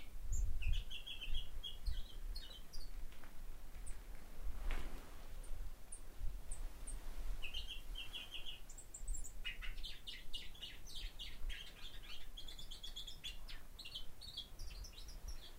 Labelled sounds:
Patagonian Yellow Finch (Sicalis lebruni)
- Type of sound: song